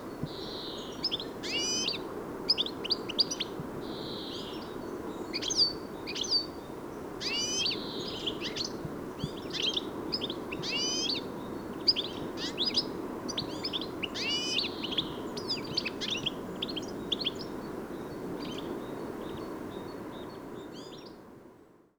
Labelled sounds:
European Goldfinch (Carduelis carduelis)
- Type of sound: call